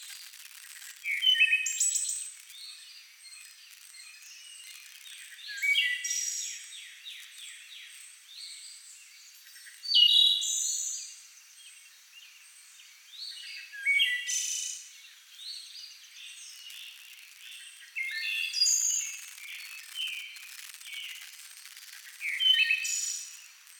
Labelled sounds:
Wood Thrush (Hylocichla mustelina)
- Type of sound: song
- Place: Hendrix Habitat - Fairview, Williamson County, Tennessee, United States
- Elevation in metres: 260
- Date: 2020-06-05 19:30
- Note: Recorded using iQ7 Recorder on iPhone 11 Pro Max